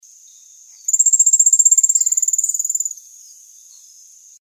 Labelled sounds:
Greyish Piculet (Picumnus granadensis)
- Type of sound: song
- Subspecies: antioquensis
- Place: Bolombolo, Km 3 towards Concordia, Colombia
- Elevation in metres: 750
- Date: 2013-03-27